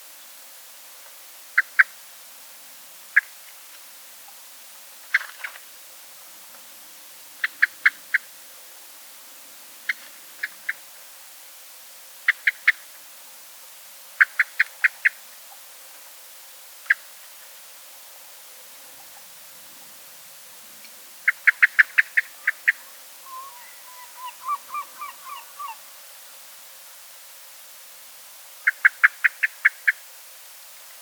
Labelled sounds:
Common Blackbird (Turdus merula)